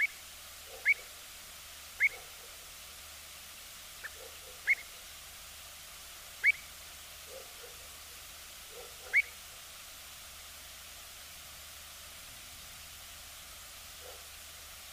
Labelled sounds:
Pied Avocet (Recurvirostra avosetta)